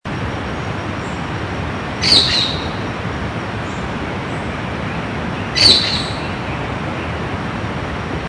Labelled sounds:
Plain Parakeet (Brotogeris tirica)
- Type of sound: call
- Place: Tijuca National Park - RJ, Brazil
- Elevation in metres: 450
- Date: 2005-06-18 09:15